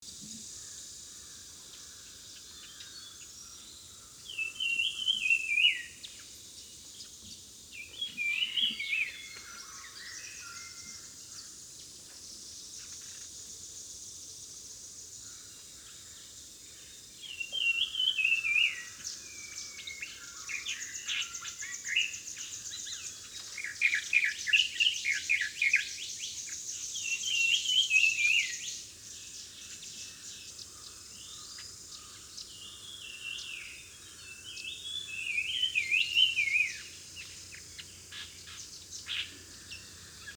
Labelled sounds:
Brown-cheeked Fulvetta (Alcippe poioicephala)
- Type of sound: song
- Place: Bondla Wildlife Sanctuary, North Goa, Goa, India
- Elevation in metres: 320
- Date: 2011-05-21 07:00